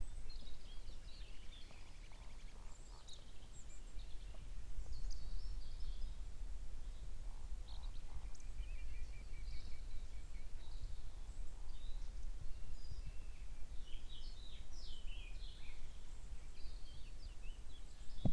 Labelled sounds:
Eurasian Woodcock (Scolopax rusticola)
- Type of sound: song
- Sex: male
- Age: adult
- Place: Caldeira de Guilherme Moniz, Angra do Heroísmo, Azores, Portugal
- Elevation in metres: 480
- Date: 2024-04-28 20:39